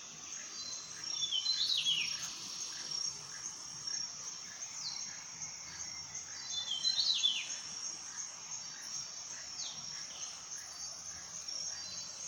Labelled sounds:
Rufous-breasted Wren (Pheugopedius rutilus)
- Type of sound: song